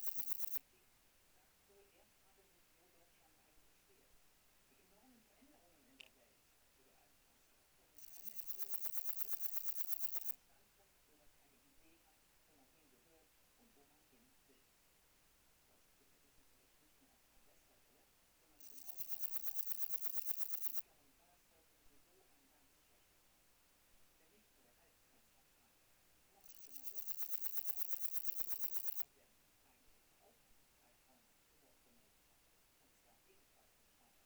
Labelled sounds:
Chelmos Greek Bush-cricket (Parnassiana chelmos)
- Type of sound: calling song